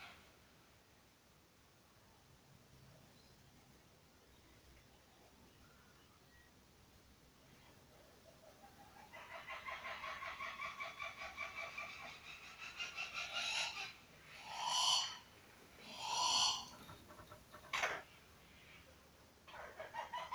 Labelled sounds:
Channel-billed Cuckoo (Scythrops novaehollandiae)